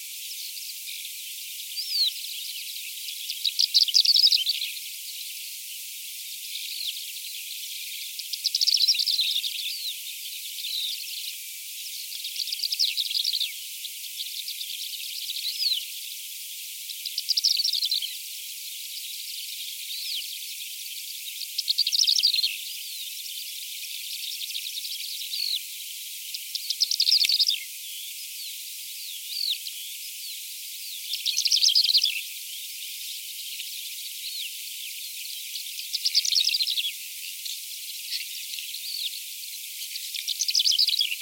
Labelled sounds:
Greater Short-toed Lark (Calandrella brachydactyla)